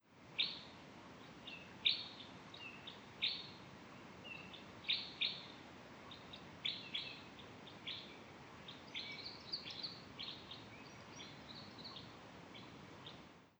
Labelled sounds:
Red Crossbill (Loxia curvirostra)
- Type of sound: flight call
- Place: Bäcksjön, Umeå, Västerbottens län, Sweden
- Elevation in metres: 70
- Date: 2021-10-24 08:30